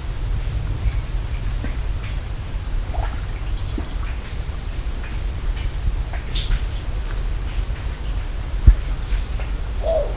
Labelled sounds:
Black Bittern (Ixobrychus flavicollis)